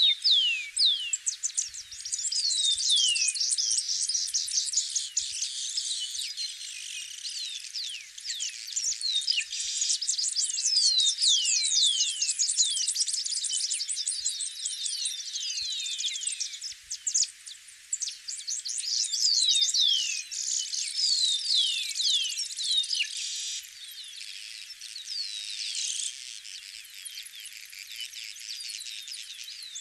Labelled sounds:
Grassland Yellow Finch (Sicalis luteola)
- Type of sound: song